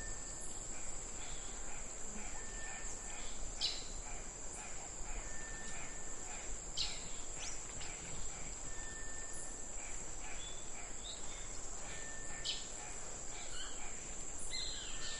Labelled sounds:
Cinereous Tinamou (Crypturellus cinereus)
- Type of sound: song